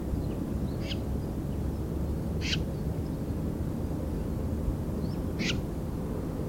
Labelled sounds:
Common Snipe (Gallinago gallinago)
- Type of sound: flight call
- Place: Tessenderlo, Limburg, Vlaanderen, Belgium
- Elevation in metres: 30
- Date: 2017-09-22 10:00